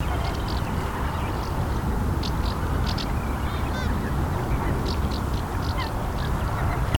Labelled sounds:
Common House Martin (Delichon urbicum)
- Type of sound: call
- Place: la bergerie / Aniane, France
- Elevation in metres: 68
- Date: 2023-02-27 15:30